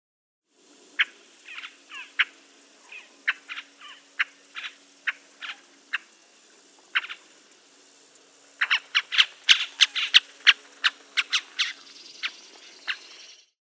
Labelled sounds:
Boat-tailed Grackle (Quiscalus major)
- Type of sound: call, flight call
- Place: Viera Wetlands, Florida, United States
- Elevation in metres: 10
- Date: 2013-07-11 09:18